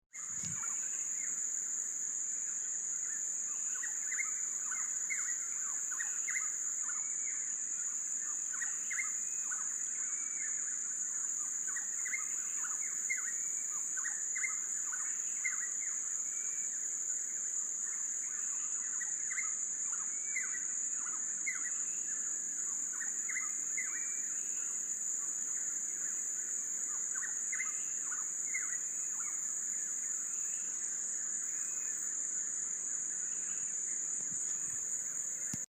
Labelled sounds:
Polynesian Wattled Honeyeater (Foulehaio carunculatus)
- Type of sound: song
- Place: Ofu, Ofu, Manu'a, United States
- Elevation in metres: 220
- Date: 2015-12-05 05:00
- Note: This is their typical predawn song which had a different pattern and was much more standardized than their typical day time vocalization pattern. I never heard this particular vocalization after dawn in 5 months on the island